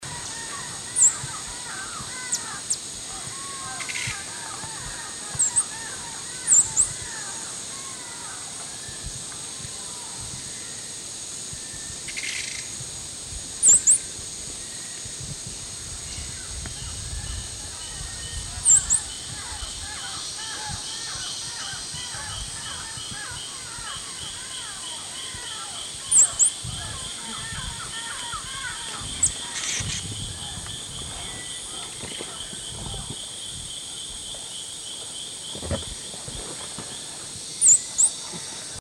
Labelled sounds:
Yellow-shouldered Grosbeak (Parkerthraustes humeralis)
- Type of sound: call
- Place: Orellana: 'Tiputini Biodiversity Station', Ecuador
- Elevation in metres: 235
- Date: 2003-04-15 16:20